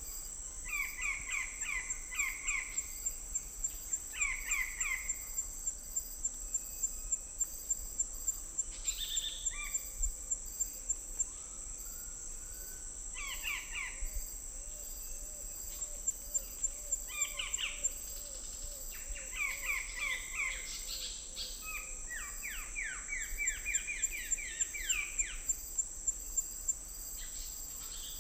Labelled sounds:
King Bird-of-paradise (Cicinnurus regius)